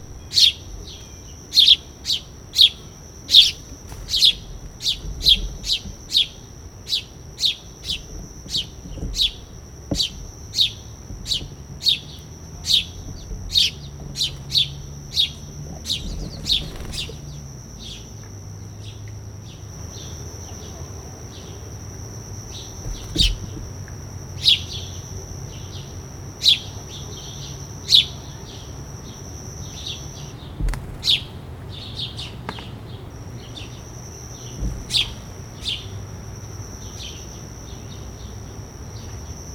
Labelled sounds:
House Sparrow (Passer domesticus)